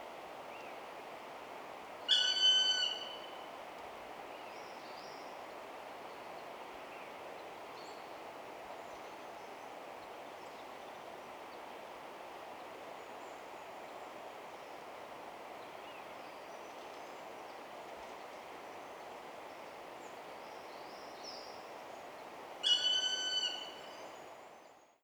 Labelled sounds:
Black Woodpecker (Dryocopus martius)
- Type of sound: call